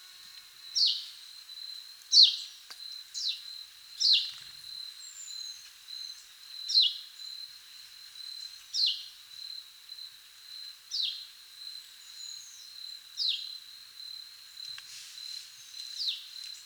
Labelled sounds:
Painted Whitestart (Myioborus pictus)
- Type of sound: call
- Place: Santo Tomás Mazaltepec, San Andrés Zautla, Oaxaca, Mexico
- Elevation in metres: 1800
- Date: 2022-07-09 09:22